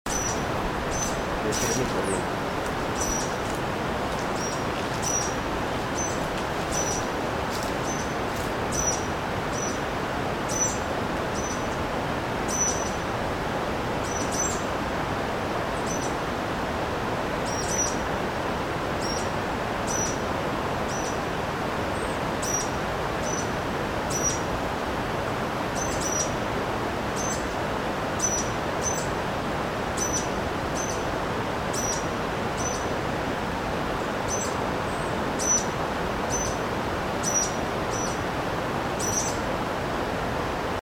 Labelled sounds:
Rufous-breasted Flycatcher (Leptopogon rufipectus)
- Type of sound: song
- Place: Tibacuy, Cuchilla del Quinini, Cundinamarca, Colombia
- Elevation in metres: 1500
- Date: 2011-08-15 08:00